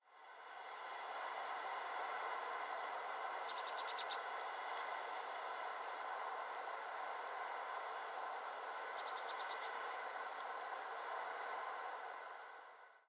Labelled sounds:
Song Thrush (Turdus philomelos)
- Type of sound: nocturnal flight call
- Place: Landsort, Nynäshamn Municipality, Stockholms län, Sweden
- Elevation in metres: 10
- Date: 2020-05-09 23:00